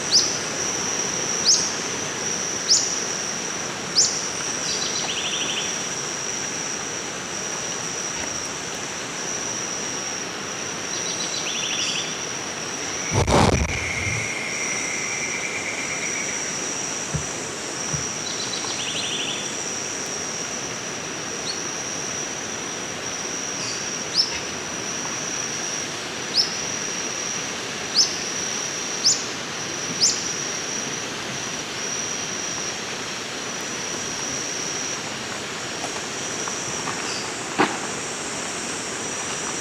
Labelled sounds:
Olive-faced Flatbill (Tolmomyias viridiceps)
- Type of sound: song